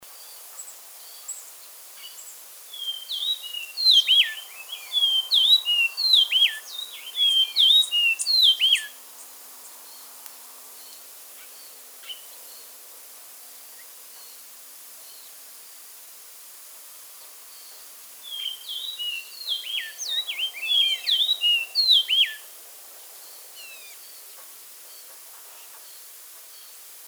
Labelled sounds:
Spot-breasted Wren (Pheugopedius maculipectus)
- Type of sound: duet, song
- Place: Near Jardin Botanico S of Puerto Morelos, Quintana Roo, Mexico
- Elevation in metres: 20
- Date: 1999-11-26 06:40
- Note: Song duet (natural). Low stature humid Yucatan forest